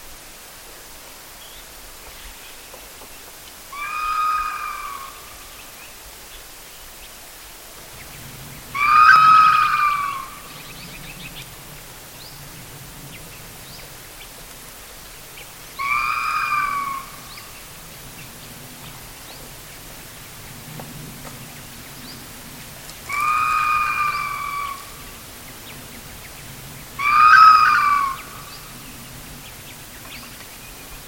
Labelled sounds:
White-shouldered Ibis (Pseudibis davisoni)
- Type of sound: song
- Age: adult
- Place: Tmat Boey, Preah Vihear Province, Cambodia
- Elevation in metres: 70
- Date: 2016-03-25 09:00